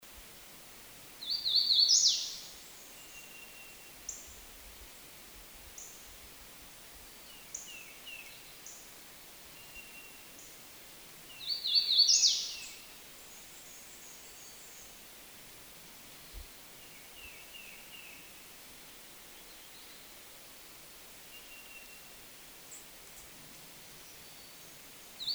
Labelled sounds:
Hooded Warbler (Setophaga citrina)
- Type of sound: song
- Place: Schoolhouse Gap Trail, Great Smoky Mountains NP, Tennessee, United States
- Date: 2011-04-20 12:00